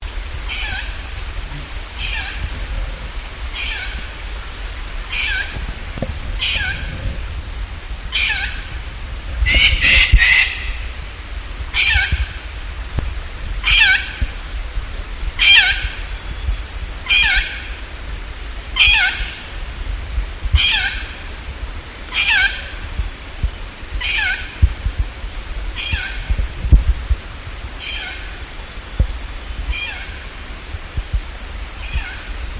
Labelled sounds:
Sulphur-crested Cockatoo (Cacatua galerita)
- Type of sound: flight call
- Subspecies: triton
- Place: Mile 50, Freeport, Papua, Indonesia
- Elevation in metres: 1700
- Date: 1997-02-07 10:50